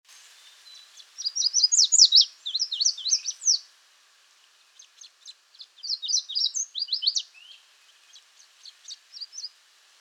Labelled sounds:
American Yellow Warbler (Setophaga aestiva)
- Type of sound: song
- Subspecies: aestiva
- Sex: male
- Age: adult
- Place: Osage Hills State Park, Osage County, Oklahoma, United States
- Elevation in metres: 260
- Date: 2023-05-08 11:32
- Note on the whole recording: medium height in oaks, singing while foraging; interval shortened at 1:32